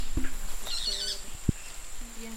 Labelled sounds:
Boat-billed Flycatcher (Megarynchus pitangua)
- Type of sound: song
- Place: Santuario de fauna y flora los Colorados, San Juán Nepomuceno, Bolívar, Colombia
- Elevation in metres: 260
- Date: 2017-08-06 07:30
- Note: A single male perched in a branch in woodland. Recording distance was 5 meters